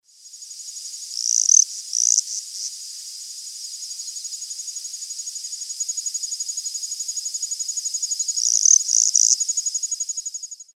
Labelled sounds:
Bay-capped Wren-Spinetail (Spartonoica maluroides)
- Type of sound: song
- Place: Puente Barral, 25 de Mayo, Buenos Aires, Argentina
- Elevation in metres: 25
- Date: 2006-04-02